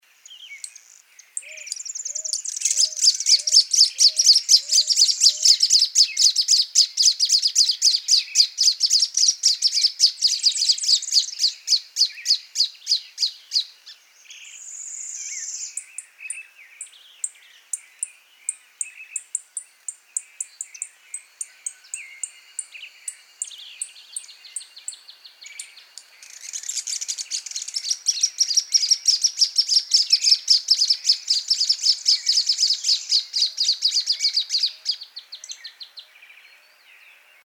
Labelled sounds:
Little Thornbird (Phacellodomus sibilatrix)
- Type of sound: song
- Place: 5km east of El Tunal, Salta, Argentina
- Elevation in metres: 470
- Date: 2006-12-11 14:28
- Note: Song from a pair near a nest, in response to playback